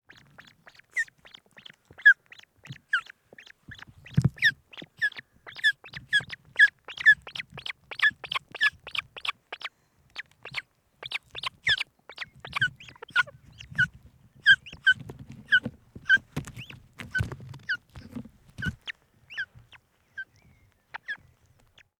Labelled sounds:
Western Osprey (Pandion haliaetus)
- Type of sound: call
- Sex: female
- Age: adult
- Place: near Ferness, Highland Council, Scotland, United Kingdom
- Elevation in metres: 200
- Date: 1999-06-12 09:30
- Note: feeding call of female to begging young, very close. mic in nest. under licence